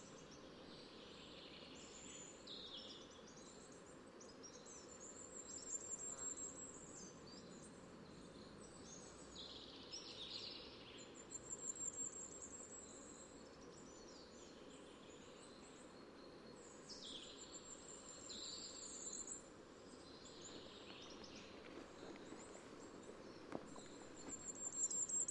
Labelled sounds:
Common Firecrest (Regulus ignicapilla)
- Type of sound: song